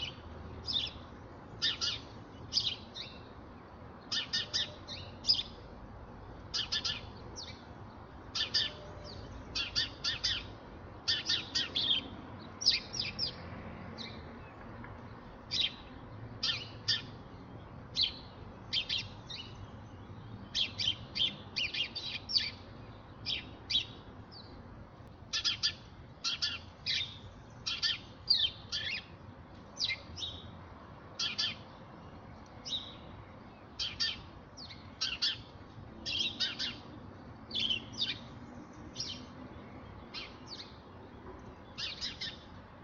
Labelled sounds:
Italian Sparrow (Passer italiae)